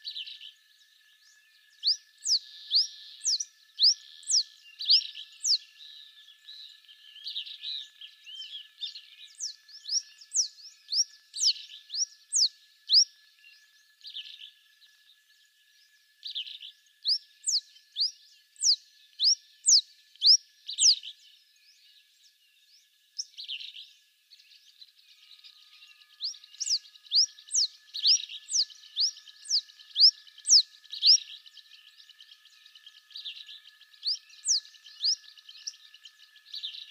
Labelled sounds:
Blue-and-yellow Tanager (Rauenia bonariensis)
- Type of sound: dawn song